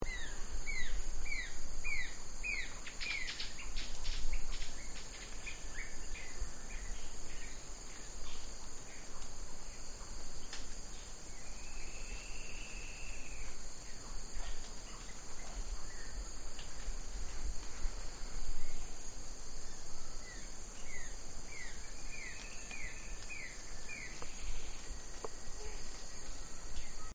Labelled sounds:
Ihering's Antwren (Myrmotherula iheringi)
- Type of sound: song
- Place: Manu Learning Center, Madre de Dios, Peru
- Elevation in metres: 500
- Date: 2011-06-07 10:30
- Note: in understory of secondary forest